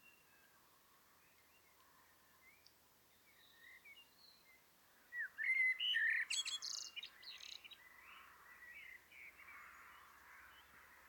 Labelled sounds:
Common Blackbird (Turdus merula)
- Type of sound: song